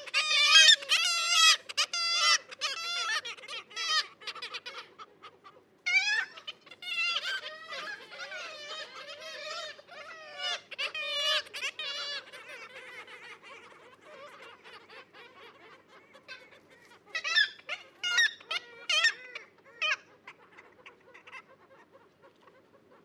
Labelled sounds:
Black-legged Kittiwake (Rissa tridactyla)
- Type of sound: call